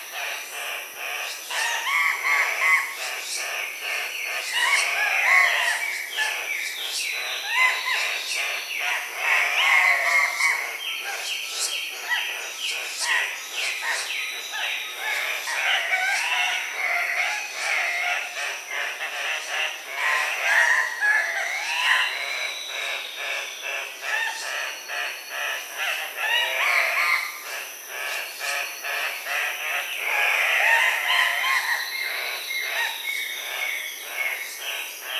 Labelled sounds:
Andean Cock-of-the-rock (Rupicola peruvianus)
- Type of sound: song
- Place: Reserva Natural La Isla Escondida, Orito, Putumayo, Colombia
- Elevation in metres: 850
- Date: 2018-12-29 07:30